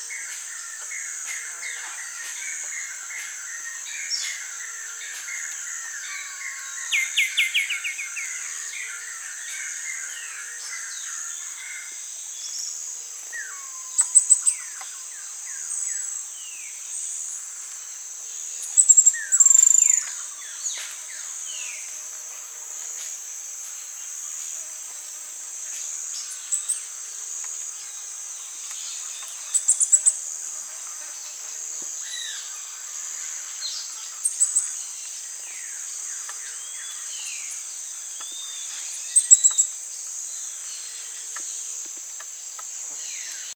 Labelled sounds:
Plain-breasted Piculet (Picumnus castelnau)